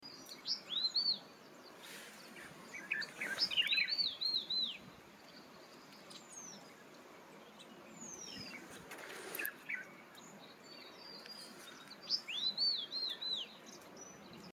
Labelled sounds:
Vinous-throated Parrotbill (Sinosuthora webbiana)
- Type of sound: song
- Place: 济南市, 山东省, China
- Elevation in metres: 140
- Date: 2023-04-22 15:30
- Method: in the hand